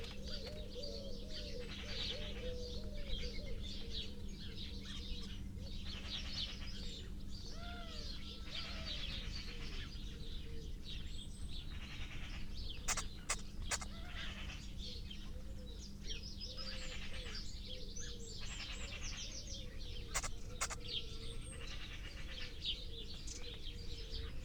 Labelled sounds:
Common Starling (Sturnus vulgaris)